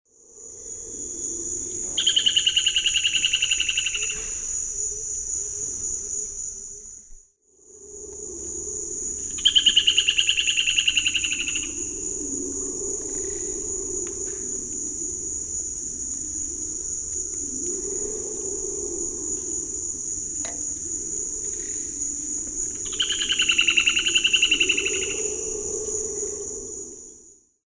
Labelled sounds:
Point-tailed Palmcreeper (Berlepschia rikeri)
- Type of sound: song
- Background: Gilded Barbet (Capito auratus), Red Howler Monkey (Alouatta seniculus)
- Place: Orellana: Laguna Añangu ('Napo Wildlife Center'), s-bank Río Napo, Ecuador
- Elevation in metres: 230